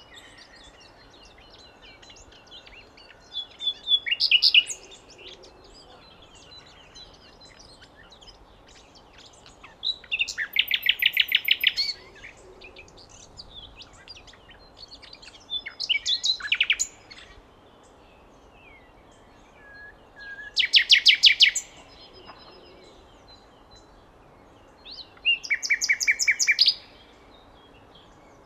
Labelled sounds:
Common Nightingale (Luscinia megarhynchos)
- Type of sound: song